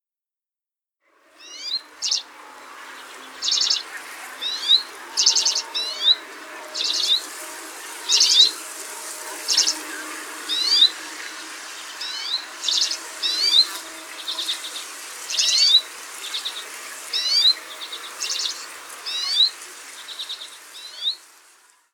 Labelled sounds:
Lesser Redpoll (Acanthis cabaret)